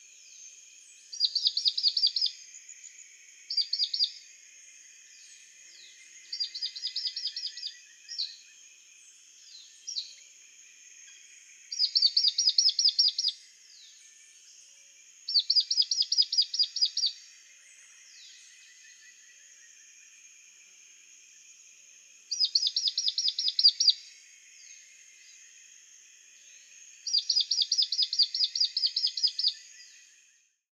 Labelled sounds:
Dot-winged Antwren (Microrhopias quixensis)